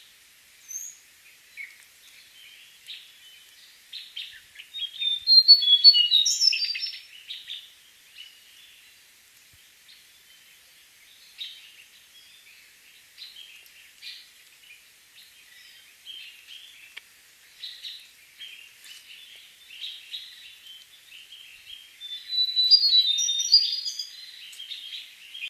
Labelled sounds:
Lesser Shortwing (Brachypteryx leucophris)
- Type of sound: call, song
- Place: Longdong GuangZhou, China
- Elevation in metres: 30
- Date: 2007-03-15 16:00
- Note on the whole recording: it can be recorded only in spring here